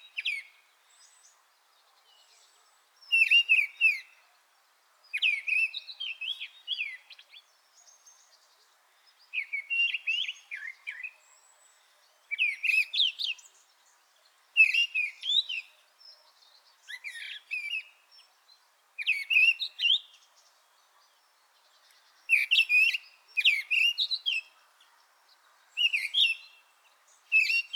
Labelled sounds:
Mistle Thrush (Turdus viscivorus)
- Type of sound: song